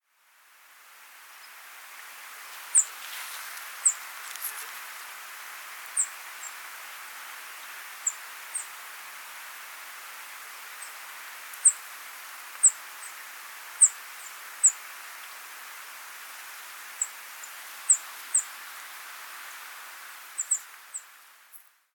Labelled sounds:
Rock Bunting (Emberiza cia)
- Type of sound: call
- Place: Trento, Provincia di Trento, Trentino-Alto Adige, Italy
- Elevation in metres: 220
- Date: 2019-01-26 10:30